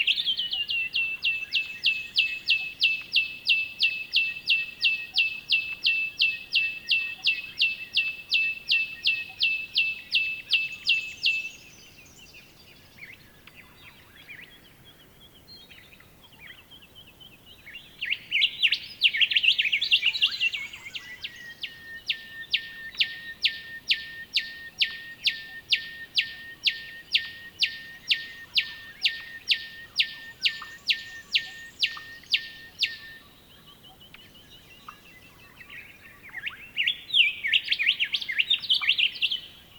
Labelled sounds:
Rufous Whistler (Pachycephala rufiventris)
- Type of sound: dawn song